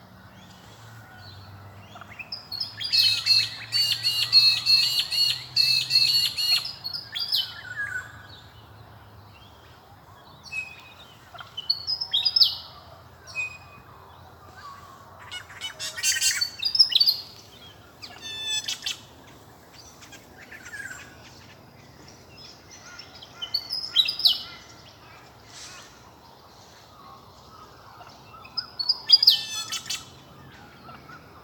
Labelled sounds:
Spangled Drongo (Dicrurus bracteatus)
- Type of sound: song